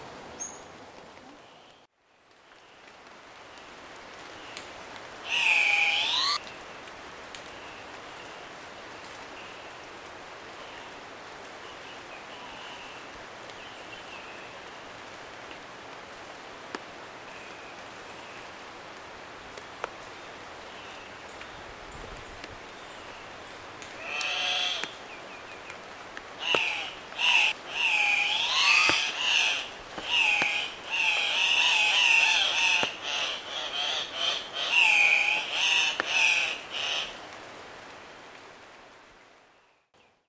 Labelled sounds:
Andean Cock-of-the-rock (Rupicola peruvianus)
- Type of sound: call